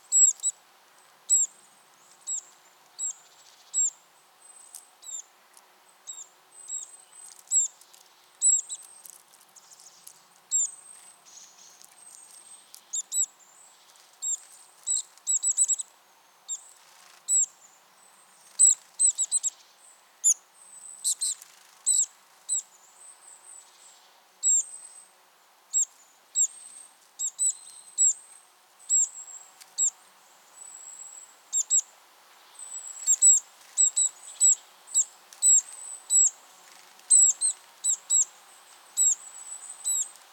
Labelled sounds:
European Crested Tit (Lophophanes cristatus)
- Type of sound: begging call